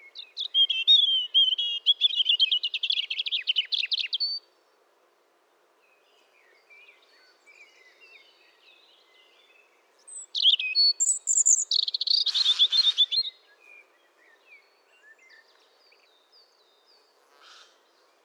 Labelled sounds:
European Robin (Erithacus rubecula)
- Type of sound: song